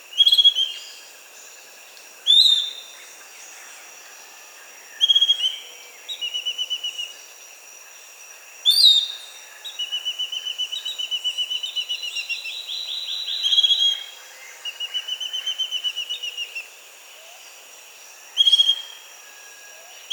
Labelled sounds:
Piratic Flycatcher (Legatus leucophaius)